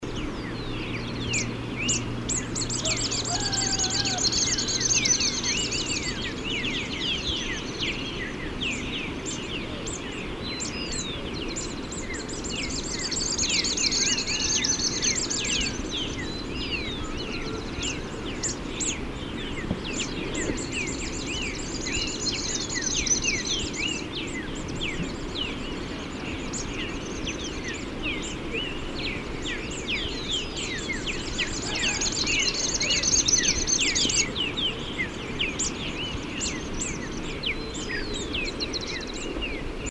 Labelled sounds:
Scrub Tanager (Stilpnia vitriolina)
- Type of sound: song
- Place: Imbabura: Campamento, Ecuador
- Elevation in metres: 1450
- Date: 1991-11-23